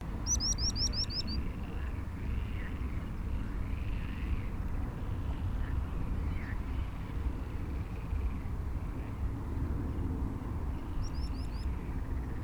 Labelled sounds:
Common Sandpiper (Actitis hypoleucos)
- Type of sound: flight call
- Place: Dahme-Spreewald (near Heidesee), Brandenburg, Germany
- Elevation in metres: 30
- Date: 2018-05-26 22:05